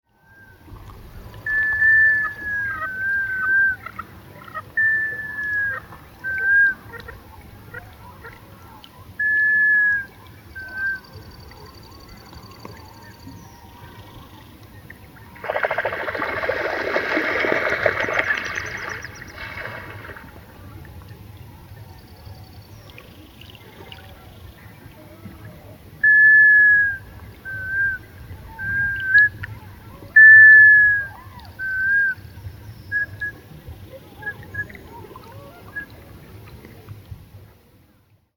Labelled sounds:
Black Scoter (Melanitta americana)
- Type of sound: song
- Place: Beringovsky Coast, Anadyrsky District, Chukotskiy, Russian Federation
- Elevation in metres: 20
- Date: 2019-06-18 11:00
- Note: A small group withe couples displaying